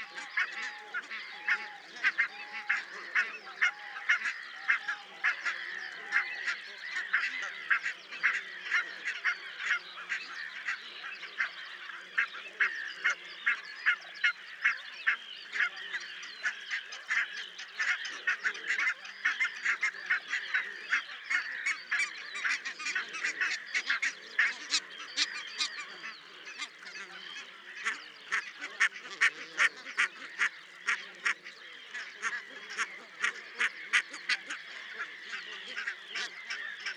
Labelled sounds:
Barnacle Goose (Branta leucopsis)
- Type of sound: call